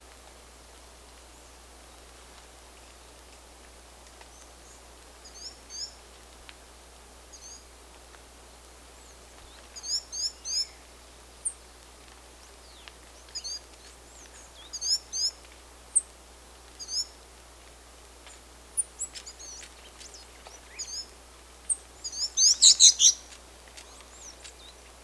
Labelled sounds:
Black-chested Mountain Tanager (Cnemathraupis eximia)
- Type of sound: call, song
- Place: Finca el Vergel, Vereda Toche, limite entre Cajamarca y Salento entre Quindio y Tolima, Colombia
- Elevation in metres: 3500
- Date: 2008-05-04 06:30
- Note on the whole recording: Ref OHM025B 0546. Tres individuos en dosel junto con cuatro B. montana 20m del Mic. Vocalización Natural. Camino hacia la Primavera. Grabaciones realizadas en compañía de Diego Duque Montoya